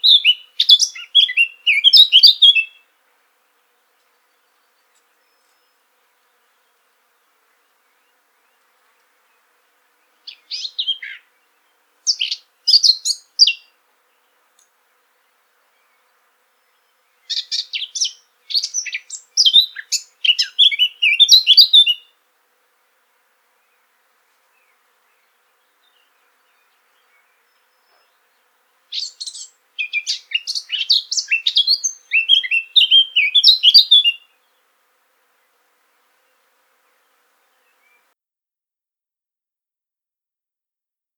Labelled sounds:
Eurasian Blackcap (Sylvia atricapilla)
- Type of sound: song